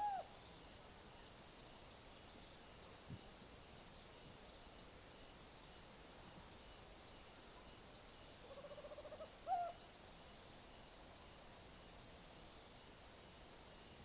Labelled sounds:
Tropical Screech Owl (Megascops choliba)
- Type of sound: song